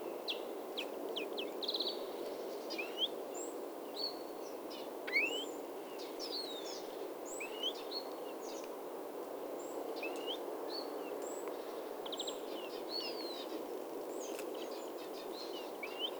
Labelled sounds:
European Greenfinch (Chloris chloris)